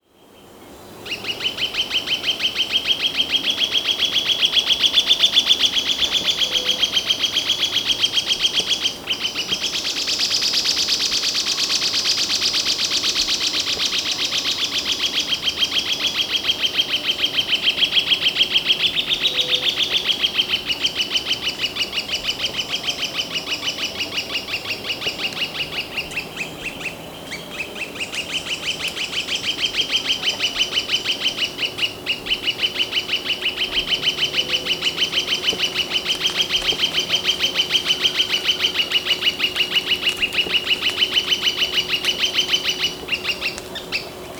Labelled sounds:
Planalto Woodcreeper (Dendrocolaptes platyrostris)
- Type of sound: duet, song
- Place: Garuhapé, Libertador General San Martín, Misiones, Argentina
- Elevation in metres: 200
- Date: 2021-07-21 09:30